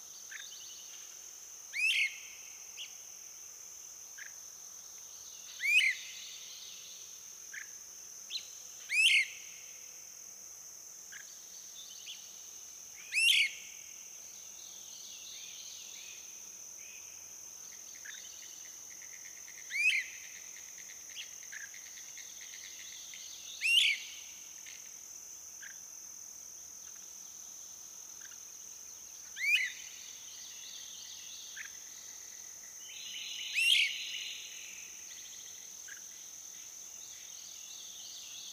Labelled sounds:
Great Crested Flycatcher (Myiarchus crinitus)
- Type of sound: dawn song